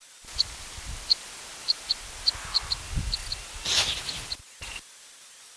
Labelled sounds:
Two-barred Crossbill (Loxia leucoptera)
- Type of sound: flight call
- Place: Nordfriesland (near List), Schleswig-Holstein, Germany
- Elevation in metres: 0
- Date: 2011-10-12 15:00
- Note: one of the few german records